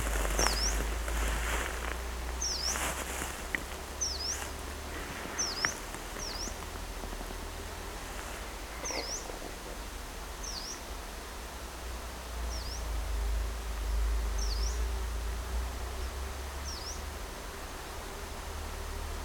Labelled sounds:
Yellow-browed Warbler (Phylloscopus inornatus)
- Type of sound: call